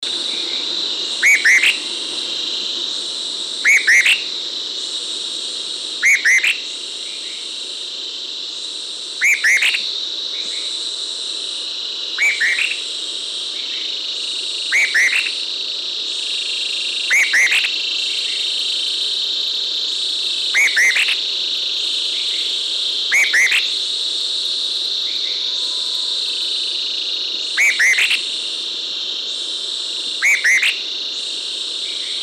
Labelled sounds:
Streak-breasted Scimitar Babbler (Pomatorhinus ruficollis)
- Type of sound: call
- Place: Yongkola Highway at 2800m, Bhutan
- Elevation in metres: 2800
- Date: 2019-11-15 11:42
- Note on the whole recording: Cicadas in the choir